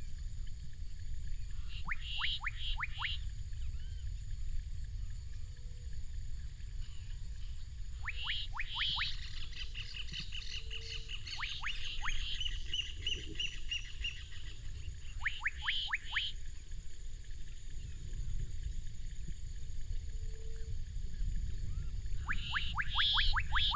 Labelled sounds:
Black-capped Donacobius (Donacobius atricapilla)